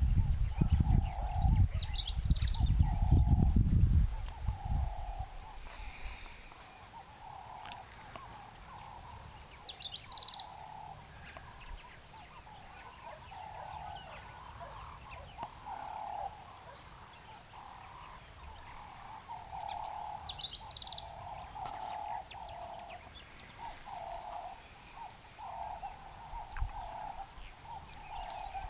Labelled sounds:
White-bellied Sunbird (Cinnyris talatala)
- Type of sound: call